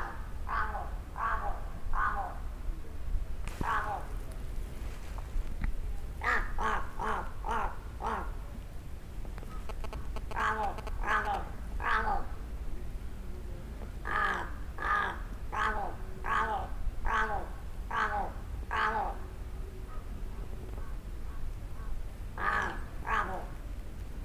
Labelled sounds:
Large-billed Crow (Corvus macrorhynchos)
- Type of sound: call